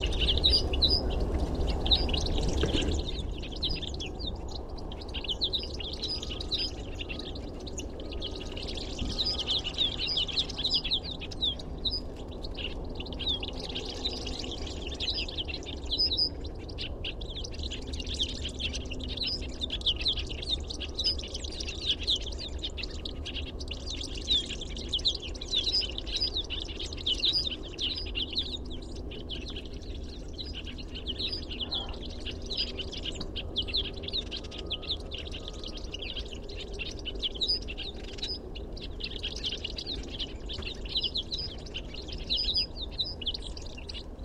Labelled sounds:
Elegant Euphonia (Chlorophonia elegantissima)
- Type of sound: song
- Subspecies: rileyi
- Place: Cerro Viejo San Augustin Cuyutlan, Jalisco, Mexico
- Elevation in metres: 1800
- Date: 2017-01-10 08:30
- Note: wildtronics mono amplified dr05 Scrub a group of 10 Elegant euphonias all together